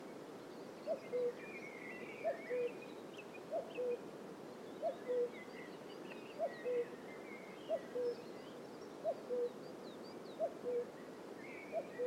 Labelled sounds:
Common Cuckoo (Cuculus canorus)
- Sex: male
- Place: Gmina Bystrzyca Kłodzka (near Klecienko), Kłodzko County, Lower Silesian Voivodeship, Poland
- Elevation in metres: 1200
- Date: 2022-05-11 6:10
- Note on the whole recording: wet meadow, sparse, small spruces